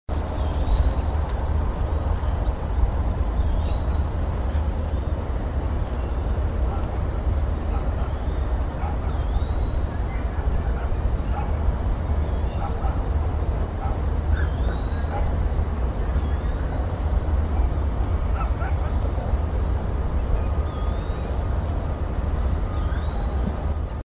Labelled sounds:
Eastern Wood Pewee (Contopus virens)
- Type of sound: song
- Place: Finca Las Pampas, Municipio San Martin (meta), Colombia
- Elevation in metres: 500
- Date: 2011-12-16 08:00